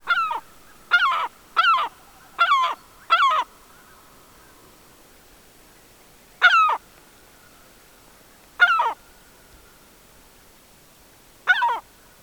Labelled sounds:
European Herring Gull (Larus argentatus)
- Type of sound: alarm call, song
- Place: Iso Tolkansuo, Utajärvi-Vaala, Pohjois-Pohjanmaa, Finland
- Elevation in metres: 130
- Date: 2021-07-14 06:15